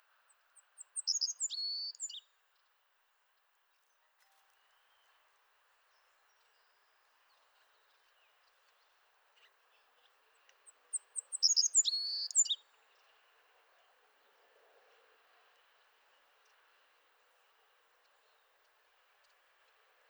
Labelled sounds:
Savannah Sparrow (Passerculus sandwichensis)
- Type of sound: song
- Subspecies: brunnescens
- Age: adult
- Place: Iztapalapa (near Ciudad de México), Ciudad de México, Mexico
- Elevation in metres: 2200
- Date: 2023-07-21 10:01